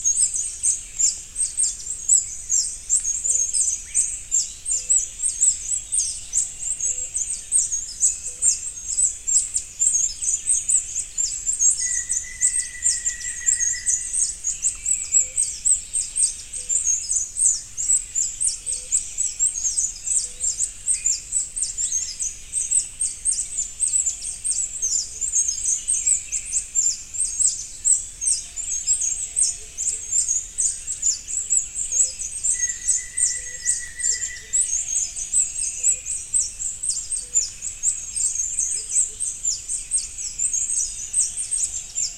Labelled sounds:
Stripe-throated Hermit (Phaethornis striigularis)